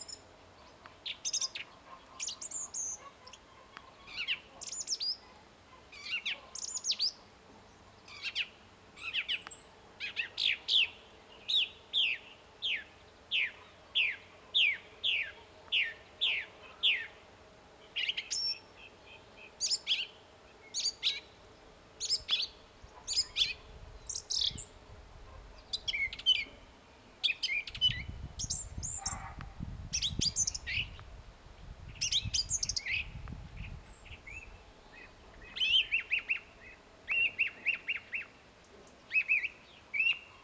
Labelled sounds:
Song Thrush (Turdus philomelos)
- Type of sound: song